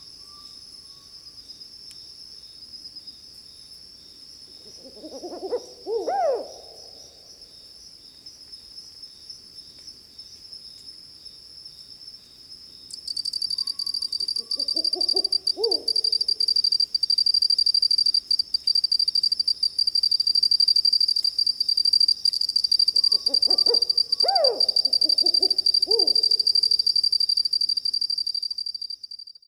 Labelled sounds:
Black-banded Owl (Strix huhula)
- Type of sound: song